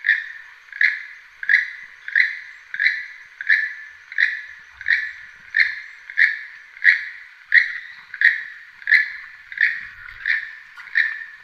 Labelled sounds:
Keel-billed Toucan (Ramphastos sulfuratus)
- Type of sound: song